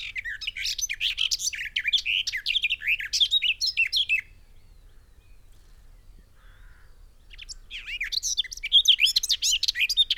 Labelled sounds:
Garden Warbler (Sylvia borin)
- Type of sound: song